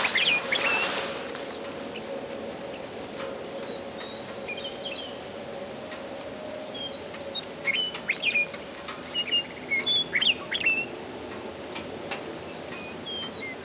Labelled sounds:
Western Meadowlark (Sturnella neglecta)